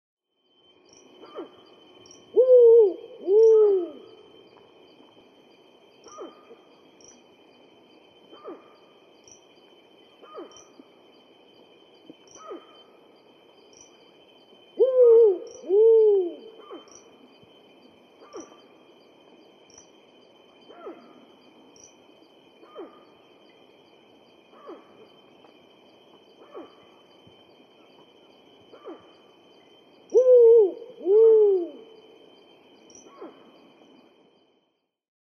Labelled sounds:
Spotted Eagle-Owl (Bubo africanus)
- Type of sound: song
- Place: Mutinondo Wilderness area, Northern Province, Zambia
- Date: 2017-12-13 19:00